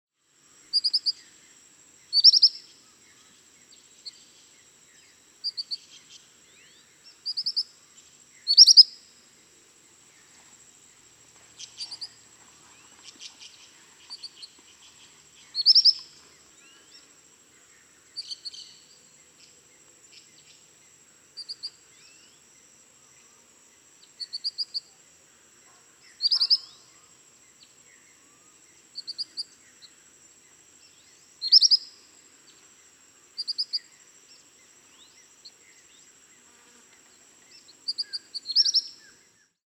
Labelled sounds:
Tropical Kingbird (Tyrannus melancholicus)
- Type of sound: song
- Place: Savanna Berlijn, Para, Suriname
- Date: 2014-03-14